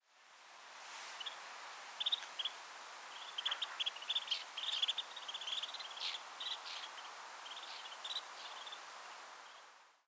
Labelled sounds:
Snow Bunting (Plectrophenax nivalis)
- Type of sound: flight call
- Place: Reykjavík, Capital Region, Iceland
- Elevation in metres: 10
- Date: 2020-01-16 12:40
- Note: Rocky seaside, high pass filter 2000 Hz 12 dB, ZOOM H1n